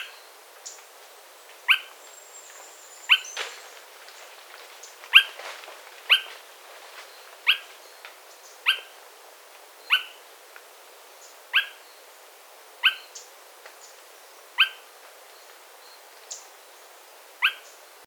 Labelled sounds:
Blackish Tapaculo (Scytalopus latrans)
- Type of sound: call